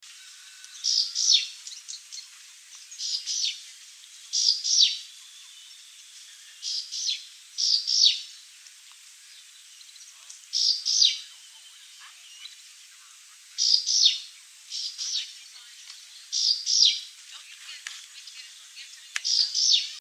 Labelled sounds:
Madagascar Wagtail (Motacilla flaviventris)
- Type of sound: call
- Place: Ranomafana National Park, Madagascar
- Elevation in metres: 1100
- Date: 2010-11-14 7:41